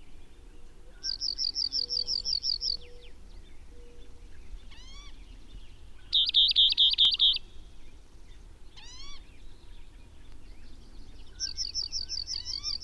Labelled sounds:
Rock Wren (Salpinctes obsoletus)
- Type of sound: song